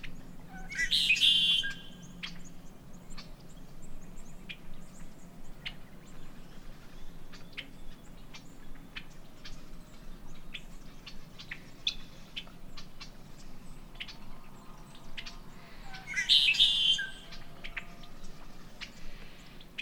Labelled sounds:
Red-winged Blackbird (Agelaius phoeniceus)